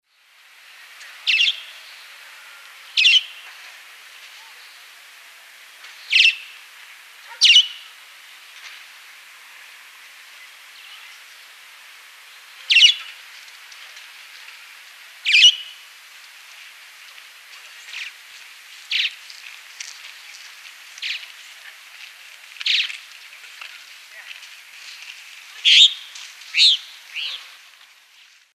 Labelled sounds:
Southern Martin (Progne elegans)
- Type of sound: song
- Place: Las Grutas, Rio Negro, Argentina
- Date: 2006-02-24
- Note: male From Bird Sounds of Southern South America by Lopez-Lanus (2008)